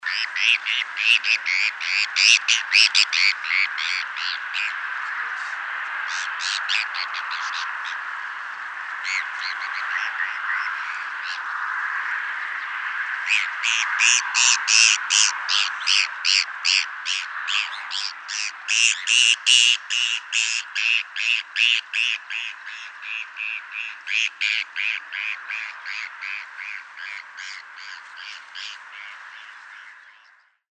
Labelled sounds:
Bonaparte's Gull (Chroicocephalus philadelphia)
- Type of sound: call, flight call
- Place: Smith Lake park, Fairbanks, Fairbanks North Star, Alaska, United States
- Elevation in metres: 160
- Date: 2016-06-08 16:30